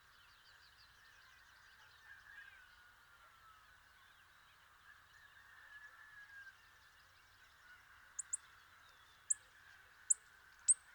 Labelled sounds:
Botteri's Sparrow (Peucaea botterii)
- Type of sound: song